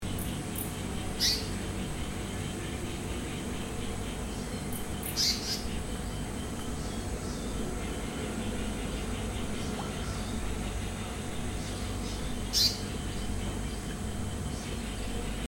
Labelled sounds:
Rufous-vented Paradise Flycatcher (Terpsiphone rufocinerea)
- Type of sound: call
- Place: Mangrove adyacent to the hotel, Hotel Gites de Kribi, Cameroon
- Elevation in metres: 30
- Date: 2019-03-21 14:30
- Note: I observed one male doing short flies between branches of a mangrove near my room, by the way, a very nice place for resting and watching birds. Recording distance was 5 meters. I also take a photo of the male and I will share it via ebird